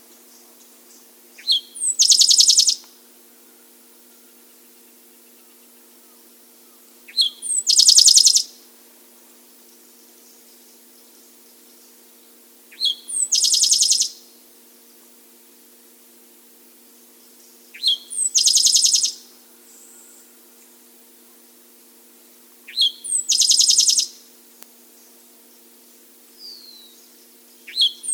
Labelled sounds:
Collared Towhee (Pipilo ocai)